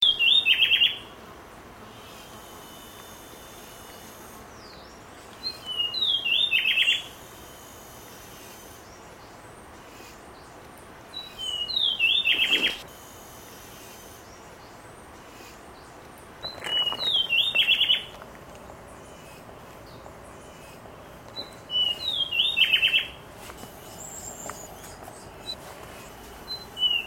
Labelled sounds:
Rufous-breasted Wren (Pheugopedius rutilus)
- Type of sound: song
- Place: Inspección de Mambita, Ubalá, Cundinamarca, Colombia
- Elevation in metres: 1100
- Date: 2015-10-07 09:00